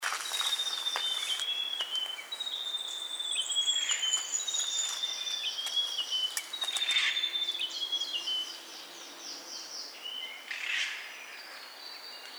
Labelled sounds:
Grey Gerygone (Gerygone igata)
- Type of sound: song
- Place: Waipapa Ecological Area, Pureora Forest, North Island, New Zealand
- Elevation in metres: 300
- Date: 2015-11-24 09:30
- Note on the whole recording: Natural song from an unseen bird in midstory of native forest